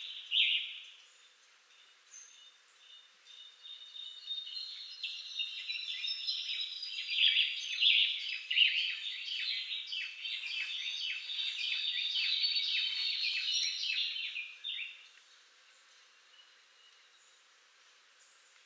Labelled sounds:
Flame-colored Tanager (Piranga bidentata)
- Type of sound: song